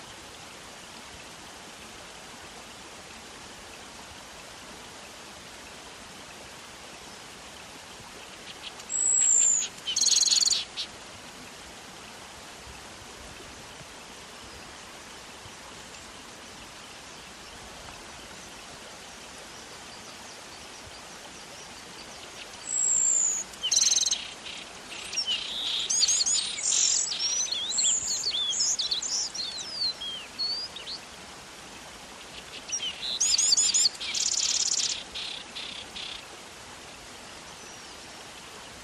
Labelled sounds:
Grass Wren (Cistothorus platensis)